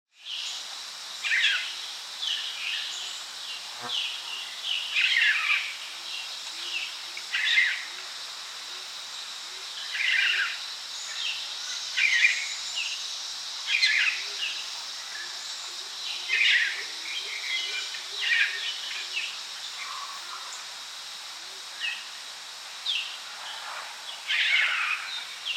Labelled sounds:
Barred Cuckooshrike (Coracina lineata)
- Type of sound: call
- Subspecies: nigrifrons
- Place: Kaitare'ei, Kunua District, Autonomous Region of Bougainville, Papua New Guinea
- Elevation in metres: 750
- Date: 2019-10-25 15:30